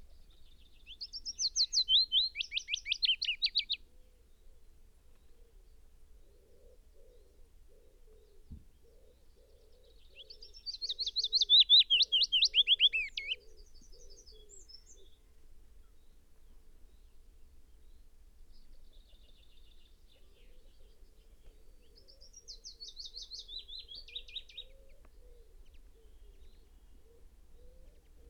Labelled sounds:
Willow Warbler (Phylloscopus trochilus)
- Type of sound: song